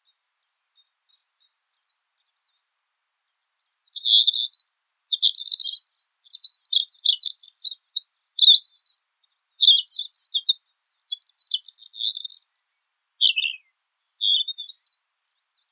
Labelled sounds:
European Robin (Erithacus rubecula)
- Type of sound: song